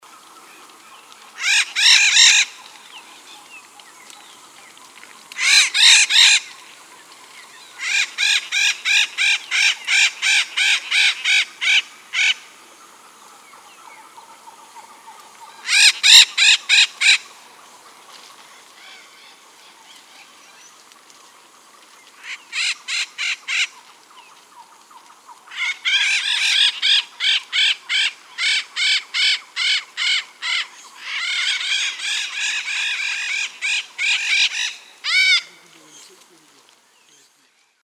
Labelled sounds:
Red-shouldered Macaw (Diopsittaca nobilis)
- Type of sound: call
- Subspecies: cumanensis
- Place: Crasto, Santa Luzia do Itanhy, Sergipe, Brazil
- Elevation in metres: 10
- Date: 2001-11-10 07:44
- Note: Coconut palm plantation near Crasto. Pair. In background Masked Titi Monkey (Callicebus personatus)